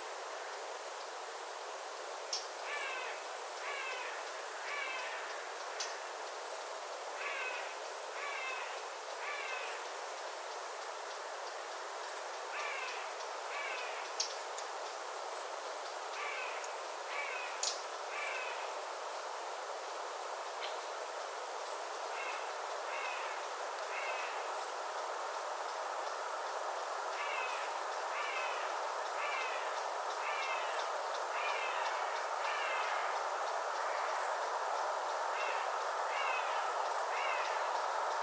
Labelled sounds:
Common Buzzard (Buteo buteo)
- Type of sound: begging call